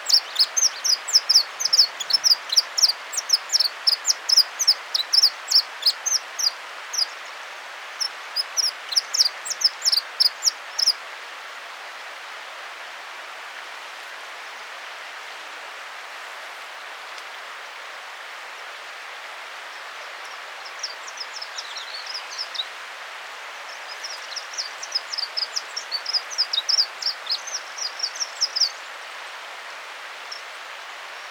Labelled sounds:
Moustached Flowerpiercer (Diglossa mystacalis)
- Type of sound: song